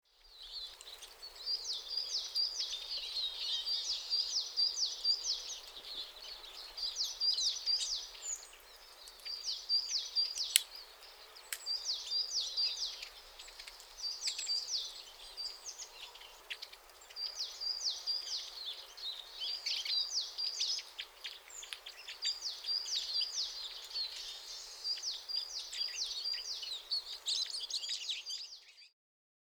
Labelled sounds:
Coal Tit (Periparus ater)
- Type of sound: song
- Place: Gmina Lipowiec Kościelny, mławski, mazowieckie, Poland
- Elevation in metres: 170
- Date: 2017-02-27 09:00